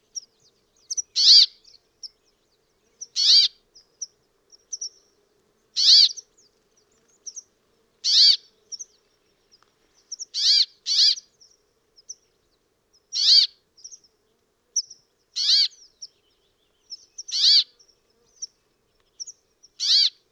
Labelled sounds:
Brambling (Fringilla montifringilla)
- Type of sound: call